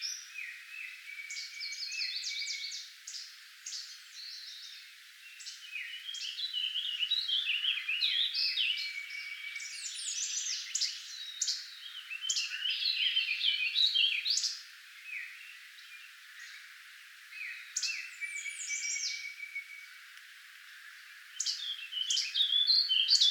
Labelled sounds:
Warbling Vireo (Vireo gilvus)
- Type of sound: song